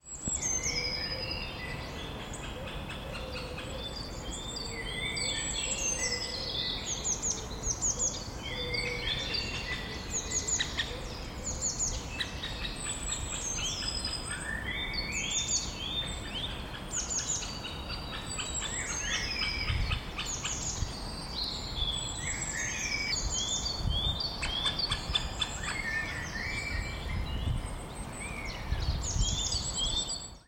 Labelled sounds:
Middle Spotted Woodpecker (Dendrocoptes medius)
- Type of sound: call
- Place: Berlin, Berlin, Germany
- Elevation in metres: 70
- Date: 2010-04-30 00:00